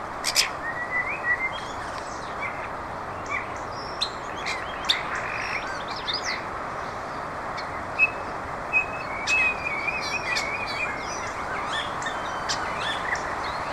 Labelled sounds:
Common Starling (Sturnus vulgaris)
- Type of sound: song